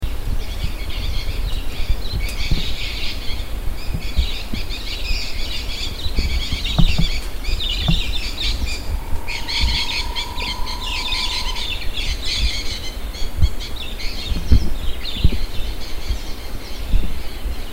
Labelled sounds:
Maroon-bellied Parakeet (Pyrrhura frontalis)
- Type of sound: call, flight call
- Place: Itararé, São Paulo, Brazil
- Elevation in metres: 750
- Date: 2011-09-03 07:00